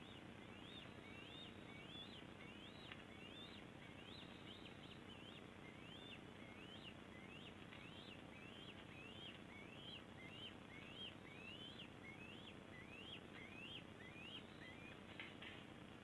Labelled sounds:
Crested Honey Buzzard (Pernis ptilorhynchus)